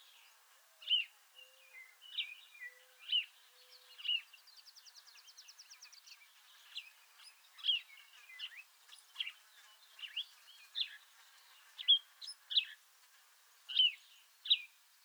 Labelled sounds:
Grey Vireo (Vireo vicinior)
- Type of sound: song